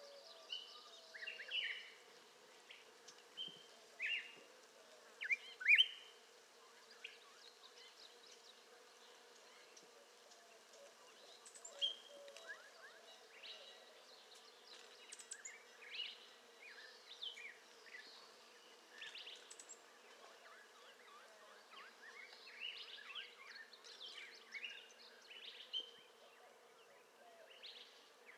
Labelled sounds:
Streak-backed Oriole (Icterus pustulatus)